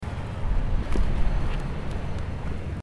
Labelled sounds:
Snowy Sheathbill (Chionis albus)
- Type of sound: Call
- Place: Puerto de Comodoro Rivadavia, Chubut, Argentina
- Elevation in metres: 2
- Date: 2010-10-25